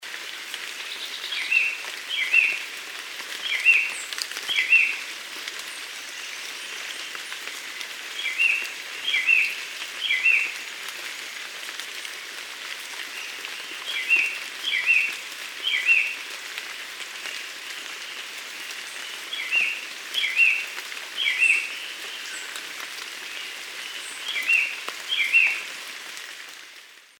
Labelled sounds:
Red-crowned Ant Tanager (Habia rubica)
- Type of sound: song
- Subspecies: rubica
- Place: Intervales State Park. Carmo road, Brazil
- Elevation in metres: 800
- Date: 2007-12-15 05:58